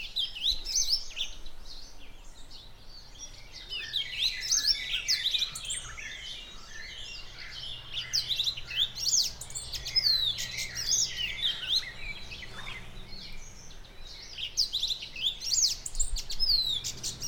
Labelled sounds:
Streaky Seedeater (Crithagra striolata)
- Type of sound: song